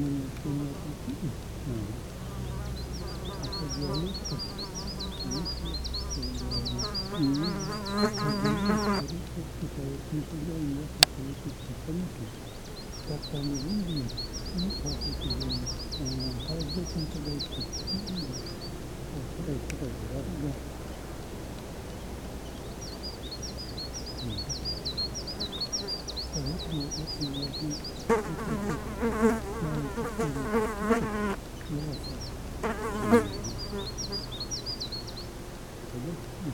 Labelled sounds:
Common Chiffchaff (Phylloscopus collybita)
- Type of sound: song